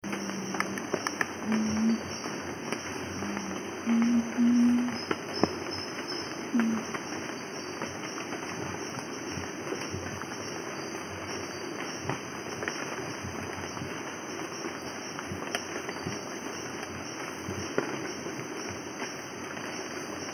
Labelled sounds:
Nocturnal Curassow (Nothocrax urumutum)
- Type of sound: song
- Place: Floresta Estadual Rio Preto-Jacundá, Machadinho d'Oeste, Rondônia, Brazil
- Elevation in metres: 80
- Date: 2014-02-01 06:30